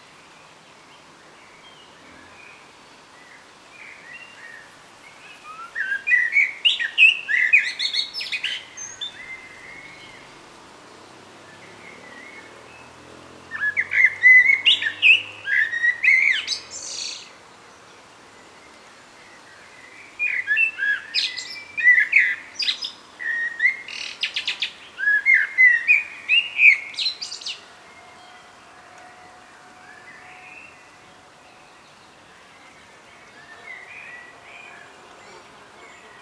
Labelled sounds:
Common Blackbird (Turdus merula)
- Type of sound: song